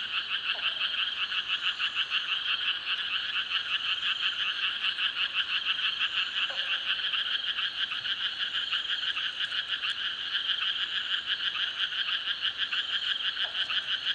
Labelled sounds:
Broad-palmed Frog (Litoria latopalmata)
- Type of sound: advertisement call